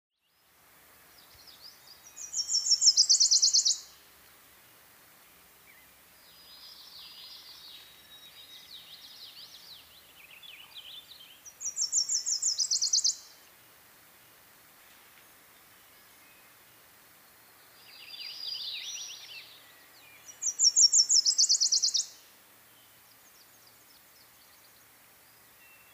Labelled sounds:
Nashville Warbler (Leiothlypis ruficapilla)
- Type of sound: song
- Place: Petit Manan Point, Washington Co, Maine, United States
- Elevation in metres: 10
- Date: 2012-05-21 06:30